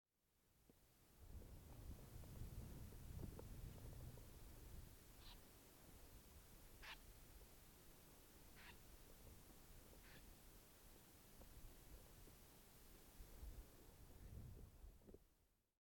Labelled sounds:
Common Snipe (Gallinago gallinago)
- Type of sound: nocturnal flight call
- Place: Rùm, Highland Council, Scotland, United Kingdom
- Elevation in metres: 10
- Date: 2023-11-02 20:07